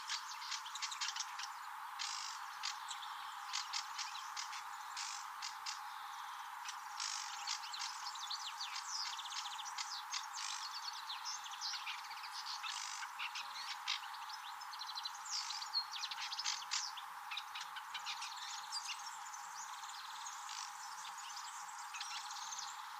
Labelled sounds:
Sedge Warbler (Acrocephalus schoenobaenus)